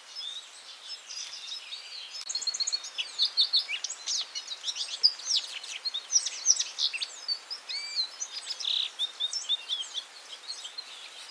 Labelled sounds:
Lawrence's Goldfinch (Spinus lawrencei)